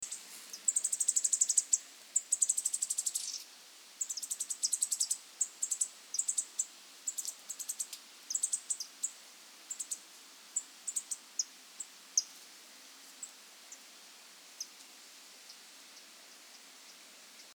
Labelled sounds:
Hooded Warbler (Setophaga citrina)
- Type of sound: begging call, call
- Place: Ganges Township (near Fennville), Allegan County, Michigan, United States
- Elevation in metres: 200
- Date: 2018-07-14 20:14